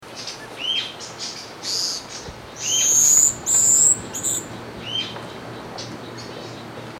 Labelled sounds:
Eye-ringed Flatbill (Rhynchocyclus brevirostris)
- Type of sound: call
- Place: La Selva, Sarapiqui, Heredia, Costa Rica
- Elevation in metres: 70
- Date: 2019-07-19 07:00